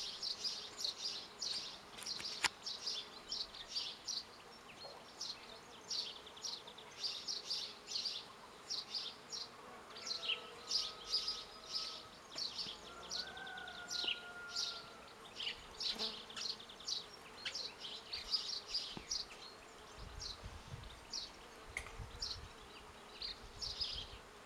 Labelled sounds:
Eurasian Tree Sparrow (Passer montanus)
- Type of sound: song